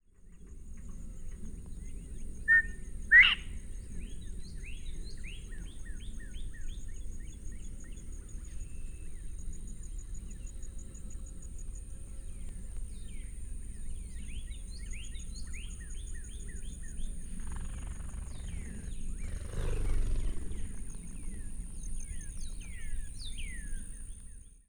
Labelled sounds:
Northern Bobwhite (Colinus virginianus)
- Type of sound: song
- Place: Welder Wildlife Refuge, San Patricio County, Texas, United States
- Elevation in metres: 12
- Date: 2008-05-28 20:28
- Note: Includes wing whirr as the bird springs from the ground and flies right past me